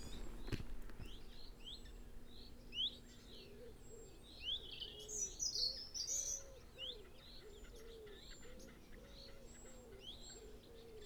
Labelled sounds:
Common Chiffchaff (Phylloscopus collybita)
- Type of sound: call
- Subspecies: collybita
- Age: adult
- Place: Ryedale District (near West Lutton), North Yorkshire, England, United Kingdom
- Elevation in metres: 100
- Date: 2022-04-17 06:56
- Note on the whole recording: Chiffchaff call ... not edited ...background noise ... and distant peacocks